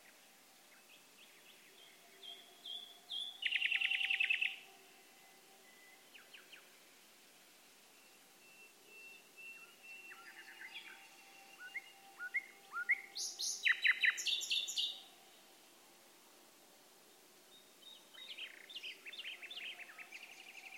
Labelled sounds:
Common Nightingale (Luscinia megarhynchos)
- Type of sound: song